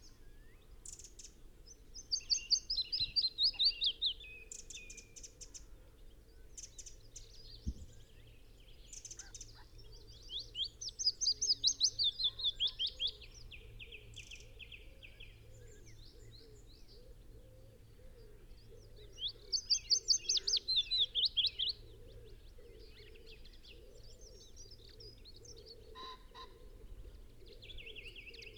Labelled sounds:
Willow Warbler (Phylloscopus trochilus)